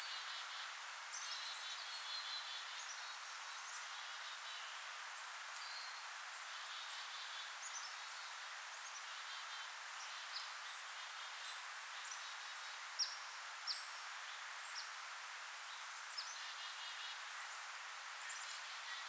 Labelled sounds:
Black Phoebe (Sayornis nigricans)
- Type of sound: call
- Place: Smith Bybee Wetlands, North Portland, Multnomah County, Oregon, United States
- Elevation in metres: 0
- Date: 2020-11-11 15:33